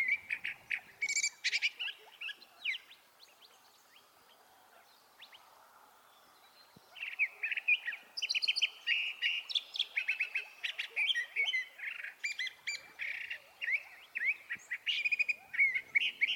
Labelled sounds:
Curve-billed Thrasher (Toxostoma curvirostre)
- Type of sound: song